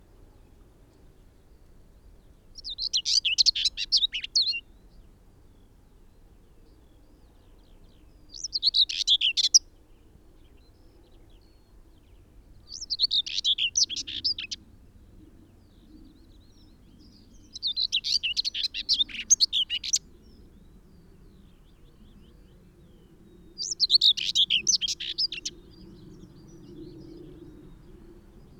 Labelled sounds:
Common Whitethroat (Curruca communis)
- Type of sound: song
- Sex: male
- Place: Ryedale District (near Helperthorpe), North Yorkshire, England, United Kingdom
- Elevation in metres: 80
- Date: 2014-05-07 07:24